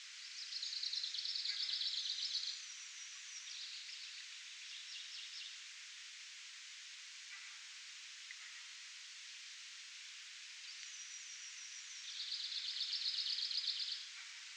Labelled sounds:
Arctic Warbler (Phylloscopus borealis)
- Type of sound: song
- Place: Baikal Ringing Station, Tankhoy, Irkutsk, Russian Federation
- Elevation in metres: 440
- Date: 2018-06-08 05:49